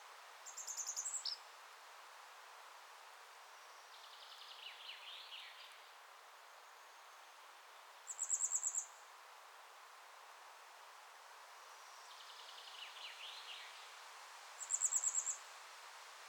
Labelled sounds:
Grey Wagtail (Motacilla cinerea)
- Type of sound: song
- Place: Kalkbrottet, Torsåker, Sweden
- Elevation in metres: 90
- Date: 2015-06-19 17:17